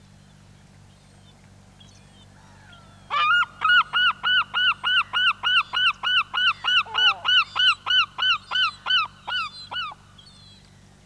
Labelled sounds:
European Herring Gull (Larus argentatus)
- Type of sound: call, flight call
- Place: Ireland (near Ballyvoge), Cork, County Cork, Ireland
- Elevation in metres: 50
- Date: 2021-08-25 08:00